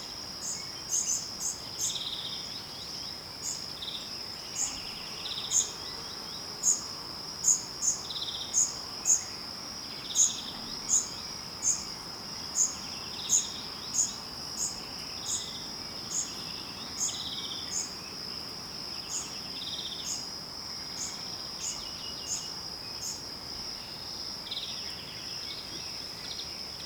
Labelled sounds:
European Serin (Serinus serinus)
- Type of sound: begging call